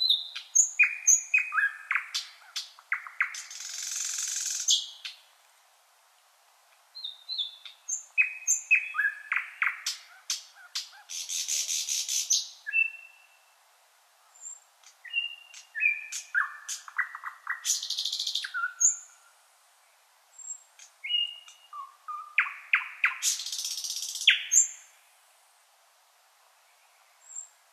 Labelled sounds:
Thrush Nightingale (Luscinia luscinia)
- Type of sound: song